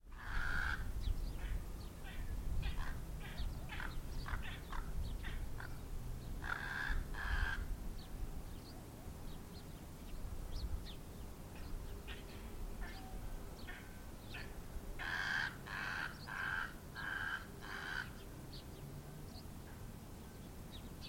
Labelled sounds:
Brown-necked Raven (Corvus ruficollis)
- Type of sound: call
- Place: near Al Dhaid, UAE, United Arab Emirates
- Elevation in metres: 220
- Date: 2015-03-15 11:30
- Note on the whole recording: 2 birds calling and circling overhead having spent at least 15 mins mobbing a Steppe Eagle on a pylon. They eventually gave up and spent some time calling in flight before drifting off, leaving the eagle on its perch. Same birds as featured in XC217435